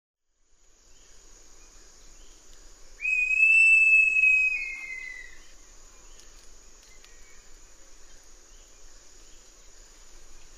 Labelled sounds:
Long-tailed Hawk (Urotriorchis macrourus)
- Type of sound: call
- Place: Semuliki National Park, Bundibugyo, Western Region, Uganda
- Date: 2022-06-21 17:00
- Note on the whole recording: Calls of at least two birds